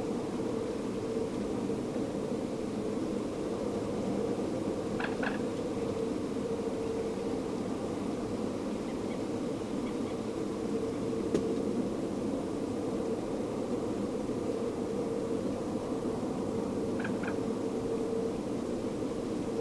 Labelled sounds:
Common Moorhen (Gallinula chloropus)